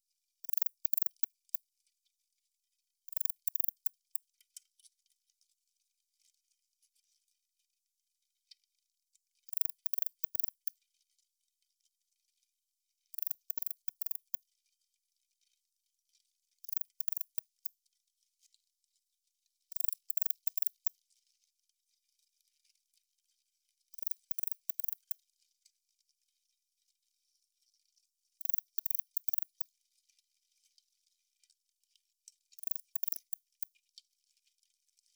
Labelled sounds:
Alpine Saw Bush-cricket (Barbitistes obtusus)
- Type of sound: rivalry song
- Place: Arrondissement de Nice (near Tende), Alpes-Maritimes, Provence-Alpes-Côte d'Azur, France
- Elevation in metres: 1700
- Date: 2023-08-23 08:00